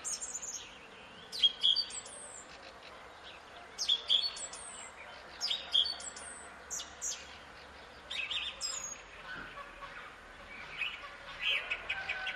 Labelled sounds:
Song Thrush (Turdus philomelos)
- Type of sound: song